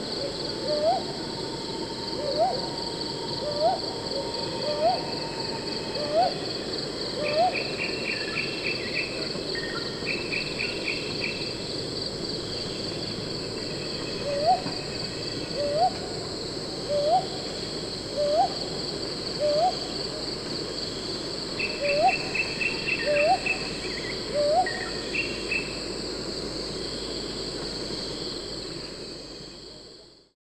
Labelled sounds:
Brown Hawk-Owl (Ninox scutulata)
- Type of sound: song